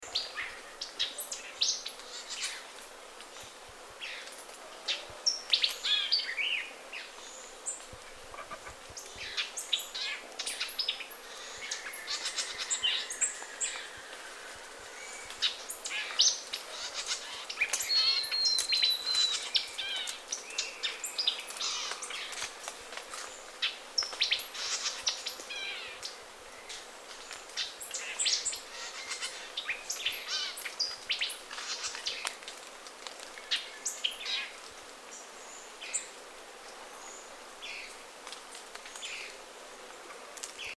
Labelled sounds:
White-eyed Vireo (Vireo griseus)
- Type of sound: song, subsong
- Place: Cañon del Sumidero, Chiapas, Mexico
- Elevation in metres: 1200
- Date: 2015-03-21 09:35
- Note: [Thanks to Andrew Spencer for confirming the ID]